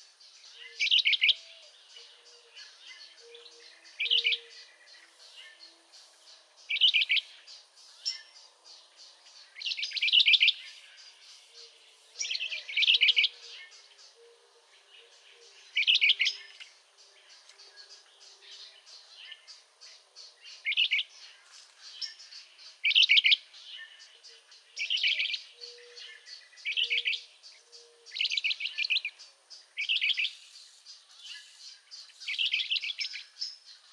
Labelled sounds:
Crissal Thrasher (Toxostoma crissale)
- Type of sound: call